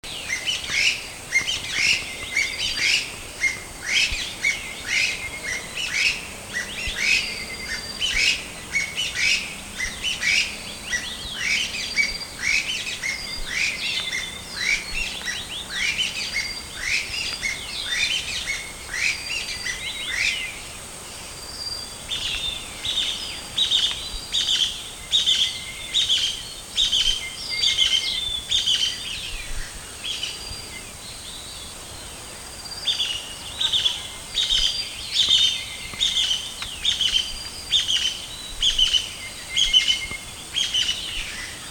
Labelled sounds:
Taiwan Bamboo Partridge (Bambusicola sonorivox)
- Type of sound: call
- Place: Xitou Education Area, Lugu Township, Nantou County, Taiwan Province, Taiwan
- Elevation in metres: 1100
- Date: 1983-03-30 07:00
- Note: At least two birds calling, in dense undergrowth and bamboo